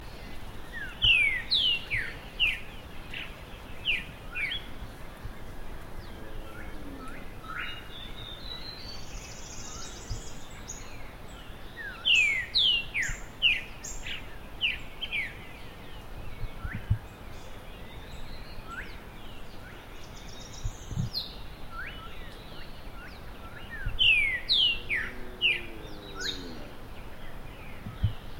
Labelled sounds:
Streaked Saltator (Saltator striatipectus)
- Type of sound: song
- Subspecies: flavidicollis
- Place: Reserva Jorupe, tralls north of Urraca Lodge, Macara, Loja, Ecuador
- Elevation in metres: 700
- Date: 2020-02-09 09:35